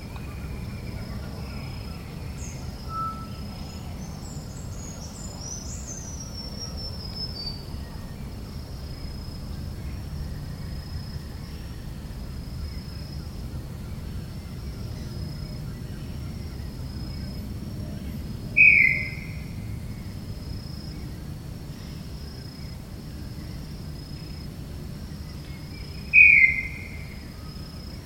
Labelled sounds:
Brown Tinamou (Crypturellus obsoletus)